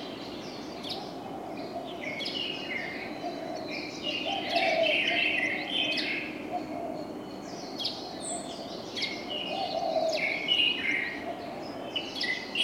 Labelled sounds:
Pale Thrush (Turdus pallidus)
- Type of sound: call